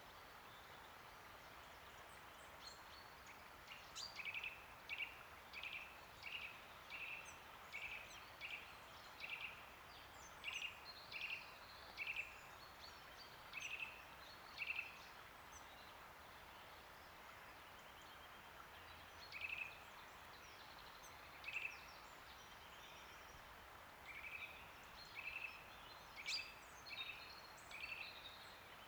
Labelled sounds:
Eurasian Nuthatch (Sitta europaea)
- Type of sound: alarm call, call
- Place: Sološnica, Malacky District, Bratislava Region, Slovakia
- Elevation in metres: 360
- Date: 2023-03-29 12:30
- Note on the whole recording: beech forest, cloudy, light breeze, +9 degrees Celsius, high-passed